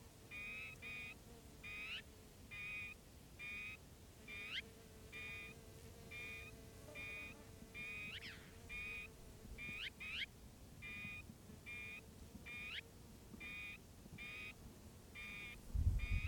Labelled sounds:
Common Whitethroat (Curruca communis)
- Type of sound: alarm call, call
- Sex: male
- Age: adult
- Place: Arrondissement de Castellane (near Demandolx), Alpes-de-Haute-Provence, Provence-Alpes-Côte d'Azur, France
- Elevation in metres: 1700
- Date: 2022-05-13 12:01